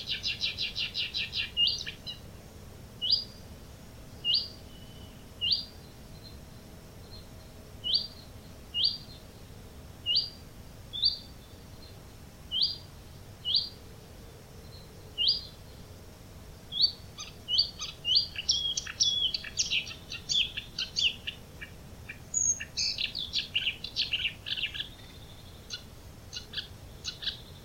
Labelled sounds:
Marsh Warbler (Acrocephalus palustris)
- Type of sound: song